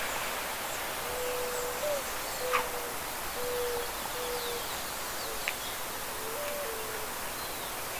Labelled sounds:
Zenaida Dove (Zenaida aurita)
- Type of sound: song
- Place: Castries, St. Lucia, St Lucia
- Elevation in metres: 45
- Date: 1994-04-23